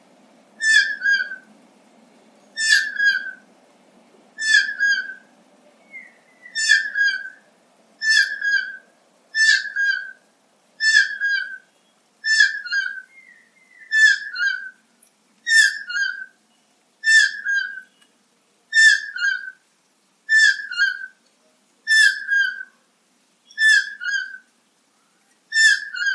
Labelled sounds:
Stork-billed Kingfisher (Pelargopsis capensis)
- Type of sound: duet
- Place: Dankuni, Hooghly, West Bengal, India
- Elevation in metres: 10
- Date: 2019-09-25 08:30